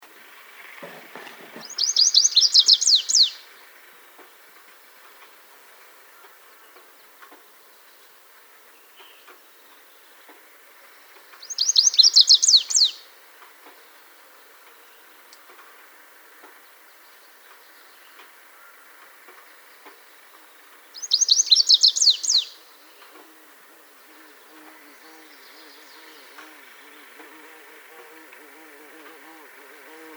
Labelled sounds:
Lazuli Bunting (Passerina amoena)
- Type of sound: song
- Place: Mix Canyon, Solano County, California, United States
- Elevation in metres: 600
- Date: 2023-05-19 06:34